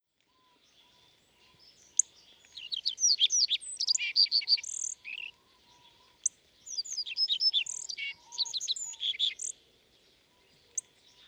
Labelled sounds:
Little Bunting (Emberiza pusilla)
- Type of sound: song
- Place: Muraviovka Park, Russian Federation
- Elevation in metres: 120
- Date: 2016-05-03 05:33